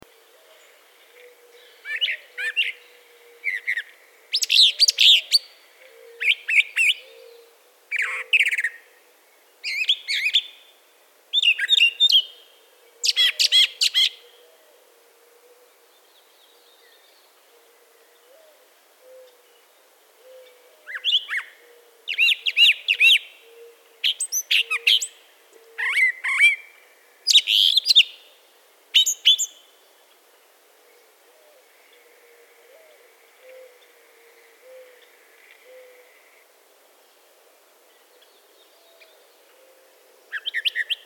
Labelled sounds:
Brown Thrasher (Toxostoma rufum)
- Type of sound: song
- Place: Two Buttes SWA, Baca County, Colorado, United States
- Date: 2007-04-30 07:45